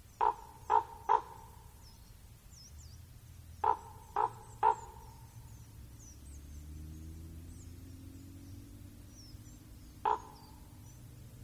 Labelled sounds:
Northern Raven (Corvus corax)
- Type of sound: call